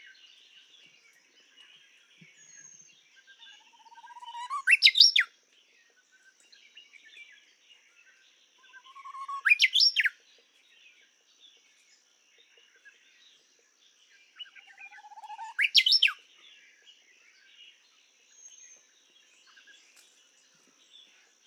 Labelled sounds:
Manchurian Bush Warbler (Horornis canturians)
- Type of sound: song